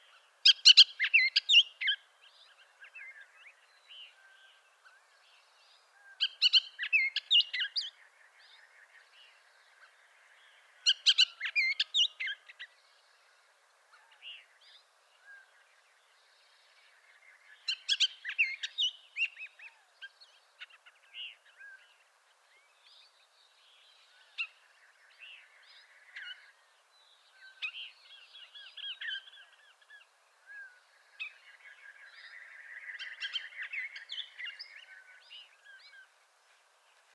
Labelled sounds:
Bullock's Oriole (Icterus bullockii)
- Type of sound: dawn calling